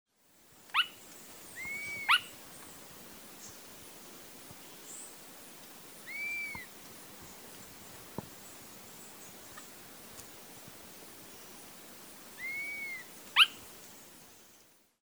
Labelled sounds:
Dusky-capped Flycatcher (Myiarchus tuberculifer)
- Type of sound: song
- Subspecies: atriceps
- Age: adult
- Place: Cerro Tomagato, Zaruma, El Oro, Ecuador
- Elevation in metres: 2500
- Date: 2019-08-10 10:00